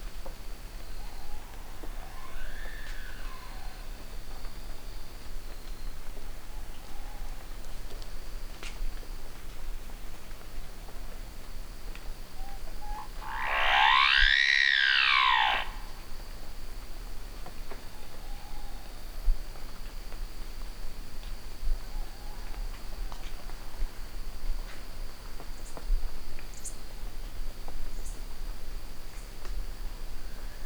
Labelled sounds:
Wattled Guan (Aburria aburri)
- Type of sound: song